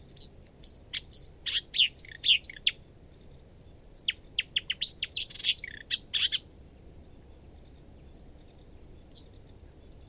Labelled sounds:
Marsh Warbler (Acrocephalus palustris)
- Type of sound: song